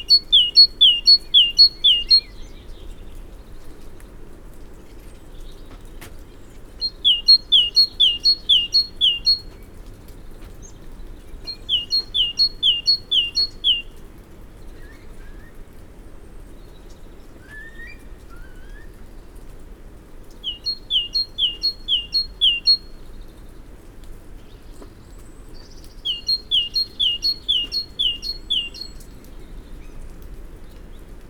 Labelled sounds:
Great Tit (Parus major)
- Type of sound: song